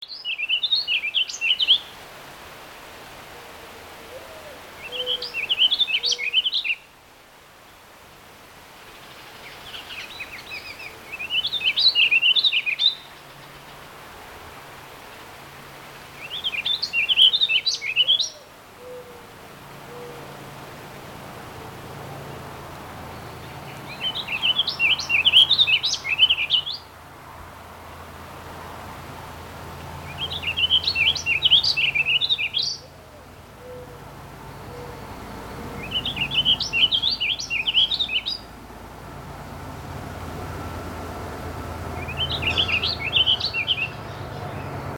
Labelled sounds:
Warbling Vireo (Vireo gilvus)
- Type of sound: song
- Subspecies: gilvus
- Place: Melrose Migrant Trap, Roosevelt County, New Mexico, United States
- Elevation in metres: 1300
- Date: 2017-06-09 16:00